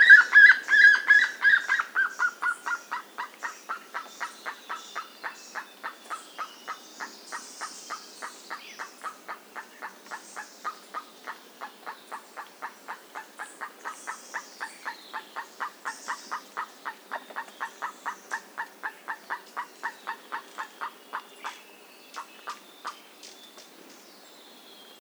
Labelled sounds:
Andean Guan (Penelope montagnii)
- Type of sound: call